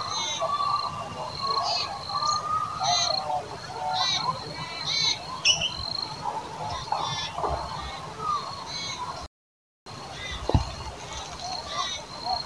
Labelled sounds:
Large Grey Babbler (Argya malcolmi)